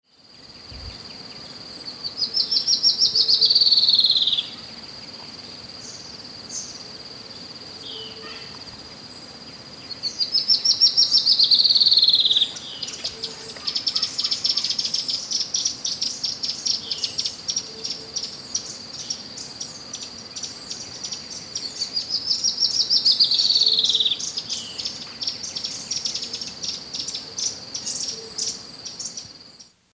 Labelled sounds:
Pale-legged Warbler (Myiothlypis signata)
- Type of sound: call, song
- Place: Jujuy: 4 km WNW monolith in PN Calilegua, Argentina
- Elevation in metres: 1500
- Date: 2000-02-07 06:35
- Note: Tape ref. B 479-494